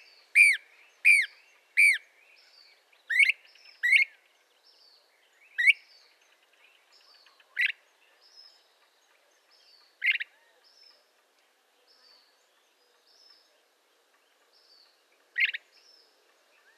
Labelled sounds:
Brown-crested Flycatcher (Myiarchus tyrannulus)